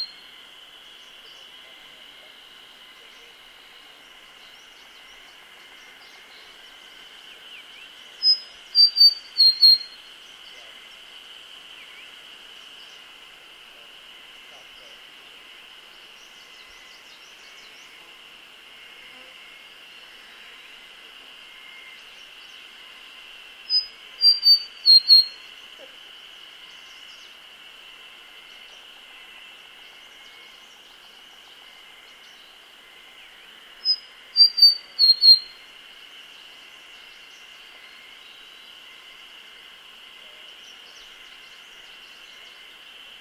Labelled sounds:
Large-billed Leaf Warbler (Phylloscopus magnirostris)
- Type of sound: song